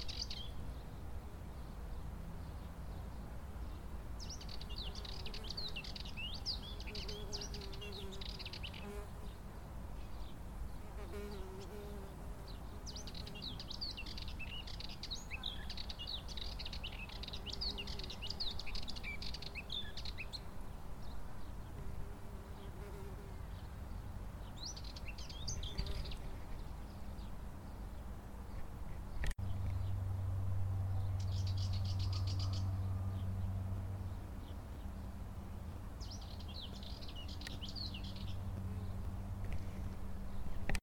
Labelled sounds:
Sardinian Warbler (Curruca melanocephala)
- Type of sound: song